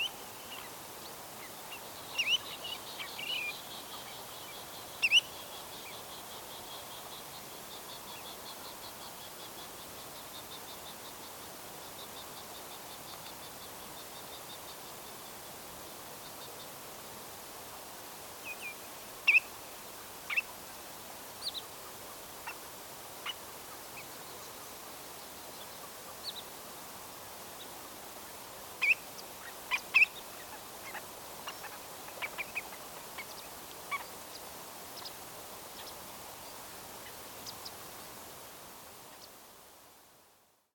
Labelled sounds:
Spotted Redshank (Tringa erythropus)